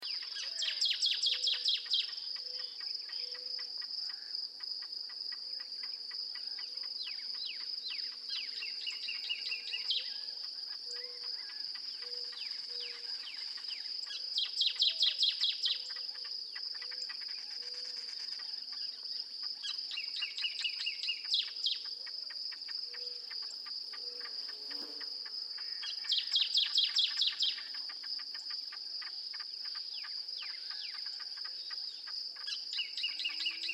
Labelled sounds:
Canyon Towhee (Melozone fusca)
- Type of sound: song
- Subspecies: mesoleuca
- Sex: male
- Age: adult
- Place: Happy Camp Canyon, Dos Cabezas Mtns., Cochise County, Arizona, United States
- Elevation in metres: 1200
- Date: 2020-07-27 05:24
- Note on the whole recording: singing from an exposed perch on top of 5 m dead tree, a couple of others around; alternating between a 'dull' song and more Cardinal-like song; different from the one recorded before (hence, No 2), the other being XC700577